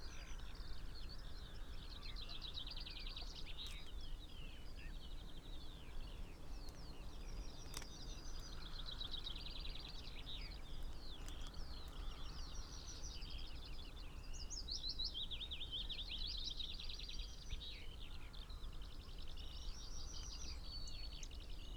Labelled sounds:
Willow Warbler (Phylloscopus trochilus)
- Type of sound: song